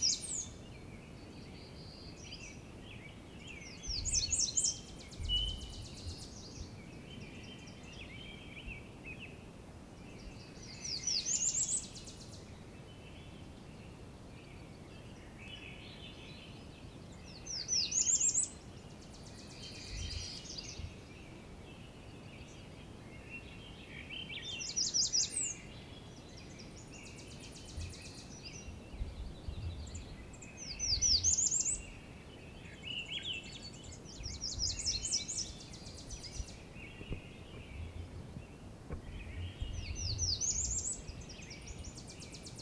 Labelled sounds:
American Redstart (Setophaga ruticilla)
- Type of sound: song